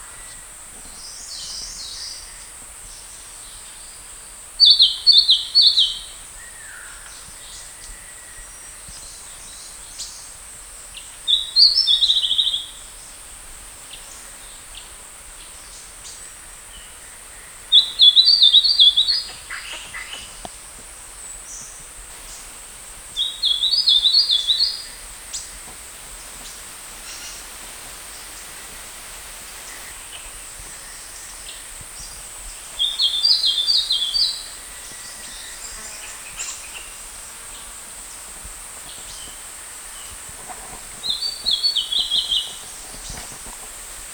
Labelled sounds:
White-spectacled Warbler (Phylloscopus intermedius)
- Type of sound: song, subsong
- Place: Doi Lang West Slope, Doi Pha Hom Pok National Park, Fang, Chiang Mai, Thailand
- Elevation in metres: 1700
- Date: 2022-02-24 08:00